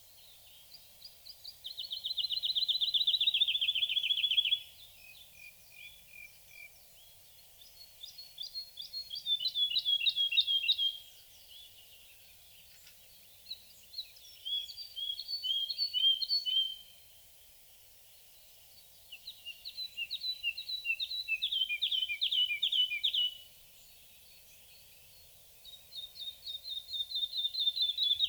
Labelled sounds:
Woodlark (Lullula arborea)
- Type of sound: song